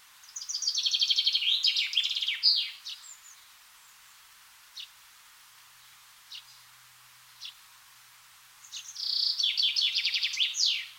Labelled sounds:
Common Chaffinch (Fringilla coelebs)
- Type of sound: song